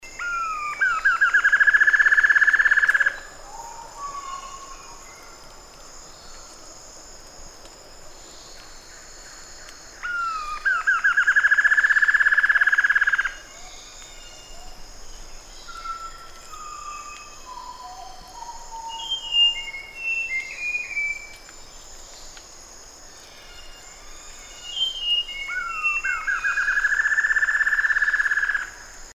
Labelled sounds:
Common Paradise Kingfisher (Tanysiptera galatea)
- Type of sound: song
- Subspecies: galatea
- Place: Batanta Island, Papua Barat, Indonesia
- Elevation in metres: 100
- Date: 2009-07-23 10:30